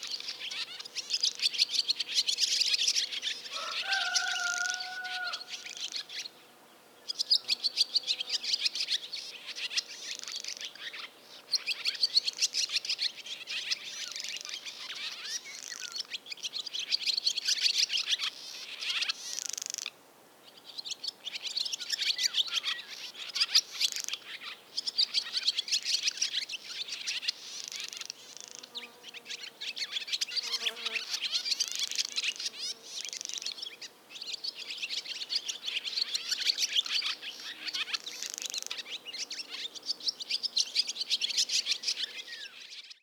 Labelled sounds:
Barn Swallow (Hirundo rustica)